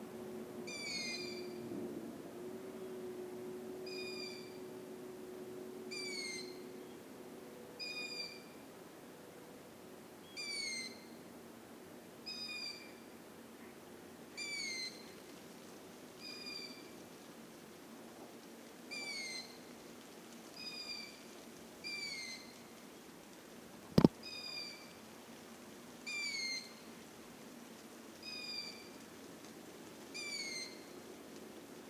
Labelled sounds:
Long-eared Owl (Asio otus)
- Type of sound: begging call, call
- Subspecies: otus
- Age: juvenile
- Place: Sölvesborg Municipality, Blekinge län, Sweden
- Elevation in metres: 10
- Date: 2019-06-27 23:00
- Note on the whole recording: First there are begging calls of two juvenile birds, then an adult Tawny owl starts calling from a short distance away (1:30 min in to recording) and then the adult Tawny owl flies in to the trees where the Long-eared owls were made a series of different calls. (2:40 in recording). The begging calls continued afterwards. Coastal area. Fledglings calling from pine tree stand at about 30-50 meters distance. High-pass filter applied to remove low frequency noise <250 Hz Recording was normalized to peak amplitude -3.0 dB